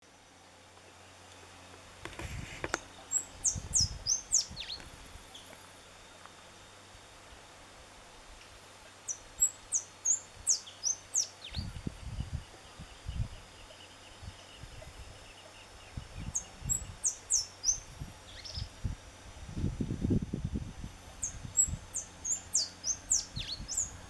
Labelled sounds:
Orange-headed Tanager (Thlypopsis sordida)
- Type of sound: song
- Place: Potengi, Ceara, Brazil
- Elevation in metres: 550
- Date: 2014-01-10 09:30